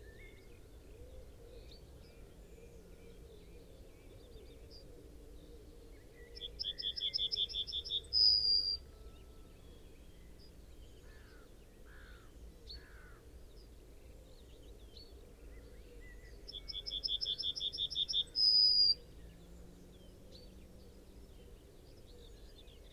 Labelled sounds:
Yellowhammer (Emberiza citrinella)
- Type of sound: song